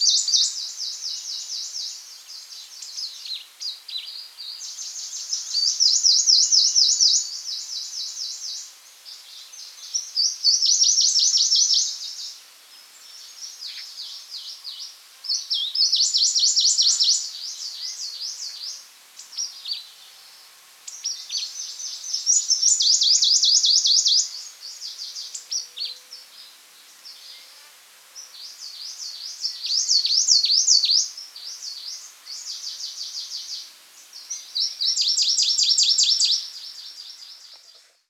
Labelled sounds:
Claudia's Leaf Warbler (Phylloscopus claudiae)